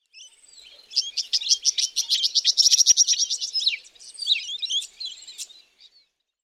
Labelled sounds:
Tawny Grassbird (Cincloramphus timoriensis)
- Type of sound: call, song
- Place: McPherson Road Swamp, Tuggerah, New South Wales, Australia
- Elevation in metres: 0
- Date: 2015-10-01 17:00